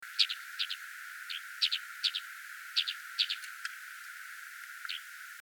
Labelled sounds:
Alpine Accentor (Prunella collaris)
- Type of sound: call
- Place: Orcières, Hautes-Alpes, Provence-Alpes-Côte d'Azur, France
- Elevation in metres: 2700
- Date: 2013-07-13 12:30